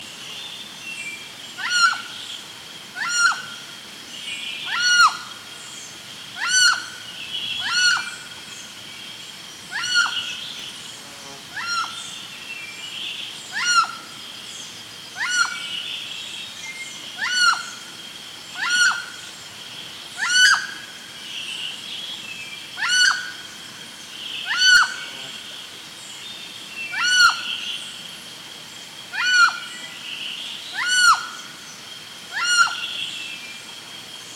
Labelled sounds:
Band-tailed Guan (Penelope argyrotis)
- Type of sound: call
- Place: Finca Monteverde at Olinda II, Merida, Venezuela
- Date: 2000-07-26 06:00
- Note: ID certainty 100%. (Archiv. tape 112 side B track 2 seq. B)